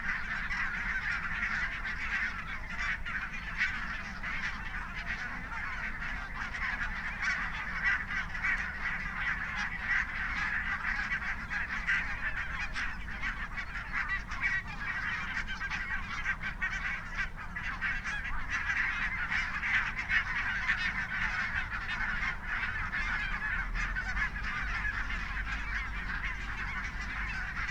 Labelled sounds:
Barnacle Goose (Branta leucopsis)